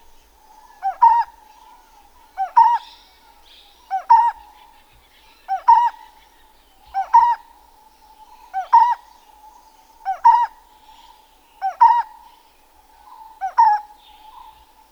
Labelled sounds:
Lineated Barbet (Psilopogon lineatus)
- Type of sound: song
- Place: Corbett NP - Bharatpur - Shivpuri, India
- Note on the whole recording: Location not certain. Made during a trip visiting these places